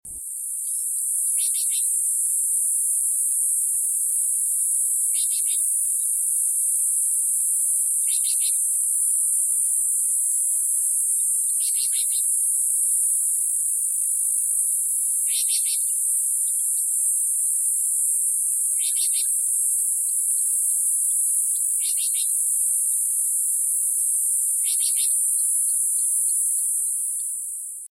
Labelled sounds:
Yellow-billed Shrike (Corvinella corvina)
- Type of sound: call
- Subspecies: corvina
- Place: Forêt de Bängr-Weoogo, Ouagadougou, Burkina Faso
- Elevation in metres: 300
- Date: 2010-05-23